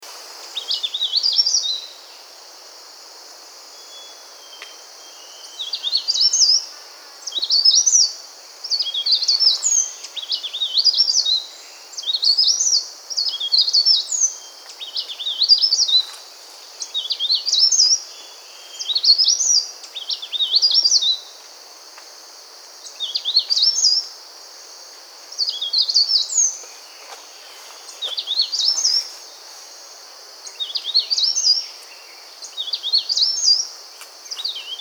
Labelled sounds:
Island Leaf Warbler (Phylloscopus poliocephalus)
- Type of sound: song
- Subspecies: poliocephalus
- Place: Arfak Mountains, near Mokwan Village, West Papua, Indonesia
- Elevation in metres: 1300
- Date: 2013-08-09 08:46
- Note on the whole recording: [This is Phylloscopus maforensis in IOC v3.5] Different bird to XC163218, XC163219